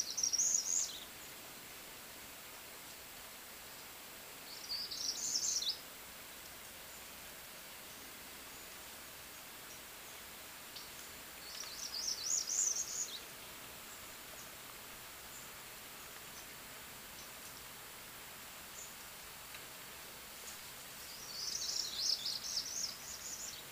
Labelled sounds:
Northern Parula (Setophaga americana)